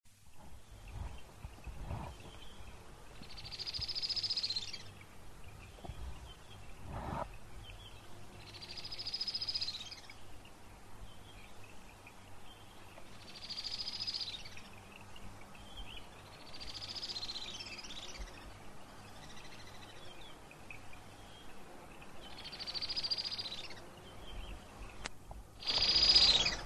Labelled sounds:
Black-throated Thistletail (Asthenes harterti)
- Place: 70km from Cochabamba on rd to SantaCruz, Bolivia
- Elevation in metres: 2800
- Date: 2005-10-06 09:30